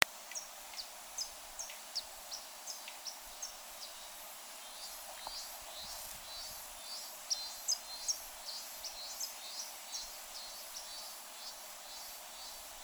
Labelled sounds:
White-vented Violetear (Colibri serrirostris)
- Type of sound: song
- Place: Água Clara, Mato Grosso do Sul, Brazil
- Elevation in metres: 320
- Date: 2013-11-06 06:30